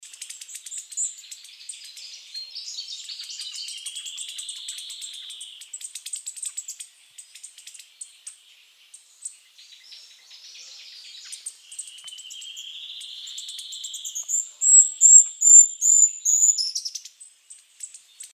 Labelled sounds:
Grey-crowned Tetraka (Xanthomixis cinereiceps)
- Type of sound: call, song
- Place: Anjozorobe, Mananara Lodge, Madagascar
- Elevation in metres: 1300
- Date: 2012-11-17